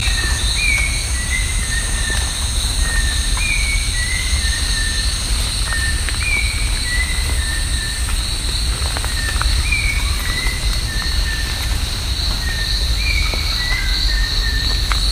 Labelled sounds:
Yellow-backed Oriole (Icterus chrysater)
- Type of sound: song
- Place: Pipeline Road, Colón, Provincia de Colón, Panama
- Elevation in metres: 60
- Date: 2018-08-15 11:00
- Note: I think this sounds a lot like Icterus chrysater, but in other recordings the song is slower. I'd love if anyone could confirm or correct me. Thanks!